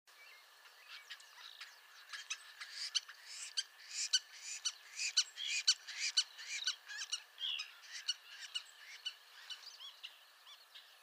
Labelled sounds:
White-fronted Woodpecker (Melanerpes cactorum)
- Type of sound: call
- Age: adult
- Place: Reserva Paraba Frente Roja (Armonia), Departamento de Cochabamba, Bolivia
- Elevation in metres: 1500
- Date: 2021-11-21 07:09
- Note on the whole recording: one chuffing call series; interval shortened at 0:13, not seen; interval shortened at 0:33 for interactions among five birds